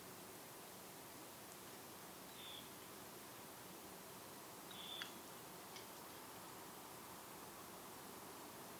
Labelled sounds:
Dunlin (Calidris alpina)
- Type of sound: nocturnal flight call
- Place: Kalmthout, Antwerpen, Vlaanderen, Belgium
- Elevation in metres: 20
- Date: 2020-10-09 02:00